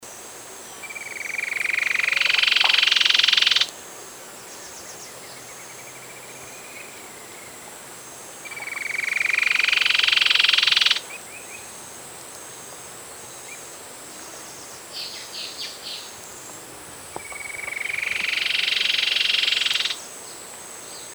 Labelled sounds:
Cherrie's Antwren (Myrmotherula cherriei)
- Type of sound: song
- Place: Estrada Perdida, Parque Nacional do Viruá, Caracaraí, Roraima, Brazil
- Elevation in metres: 50
- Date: 2013-02-07 17:30